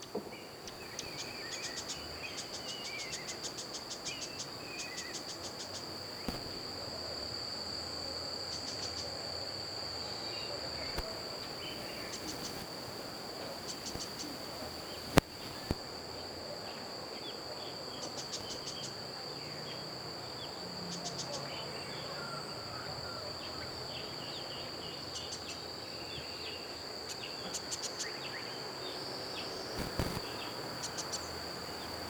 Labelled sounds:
Beautiful Sunbird (Cinnyris pulchellus)
- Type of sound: call, song
- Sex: male
- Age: adult
- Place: West Kolwa (near Kisumu), Kisumu Central, Kisumu County, Kenya
- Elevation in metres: 1100
- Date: 2023-06-07 07:00